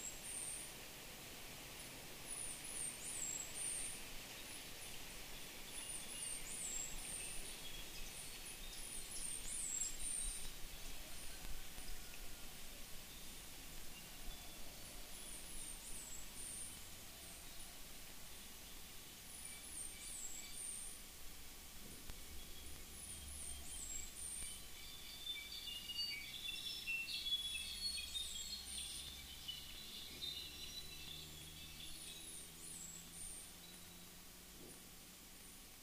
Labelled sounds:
Chestnut-capped Brushfinch (Arremon brunneinucha)
- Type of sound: song